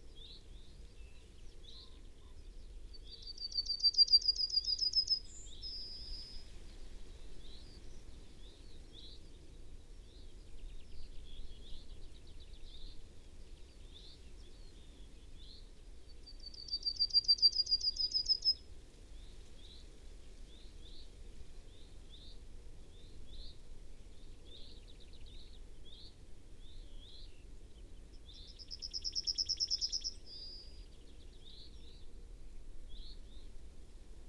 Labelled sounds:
Yellowhammer (Emberiza citrinella)
- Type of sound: song